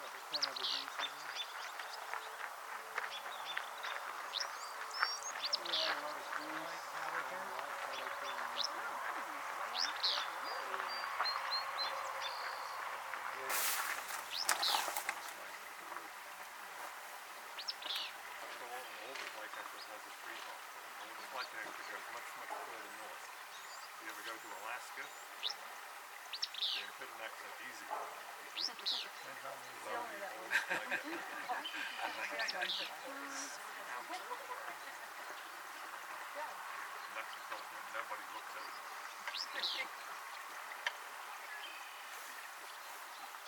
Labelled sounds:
Willow Flycatcher (Empidonax traillii)
- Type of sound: song
- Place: County Road 25, Grand County, Colorado, United States
- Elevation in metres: 2300
- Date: 2017-06-02 08:45